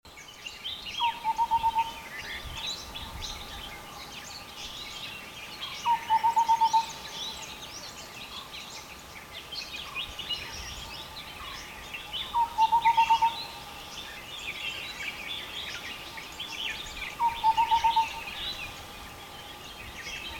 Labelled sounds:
Indian Scimitar Babbler (Pomatorhinus horsfieldii)
- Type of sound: call
- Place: Lonavala, Pune, Maharashtra, India
- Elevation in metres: 650
- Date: 2013-01-23 07:30
- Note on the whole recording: Sound is extracted from handy-cam